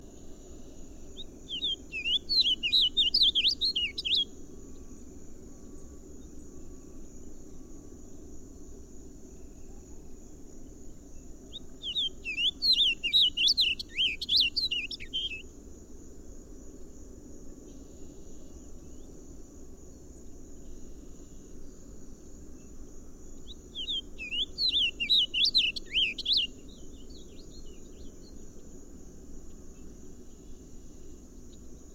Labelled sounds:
Grey-crowned Yellowthroat (Geothlypis poliocephala)
- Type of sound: song
- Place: Minatitlan, refineria de SAnta Alejandrina, Veracruz, Mexico
- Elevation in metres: 40
- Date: 2015-05-13 06:30
- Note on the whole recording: Duet with another bird singing in foreback, heard in the recording